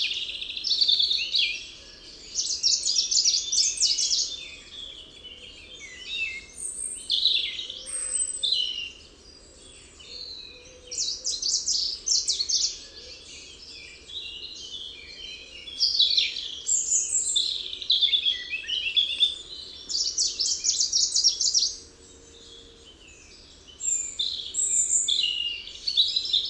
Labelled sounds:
Green Warbler (Phylloscopus nitidus)
- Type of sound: song
- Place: De Cocksdorp, Texel, Noord-Holland, Netherlands
- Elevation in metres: 0
- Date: 2020-06-10 07:00